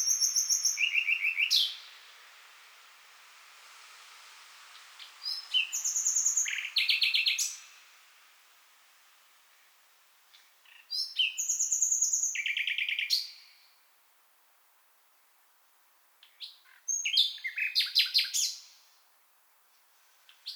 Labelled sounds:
Common Nightingale (Luscinia megarhynchos)
- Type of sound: song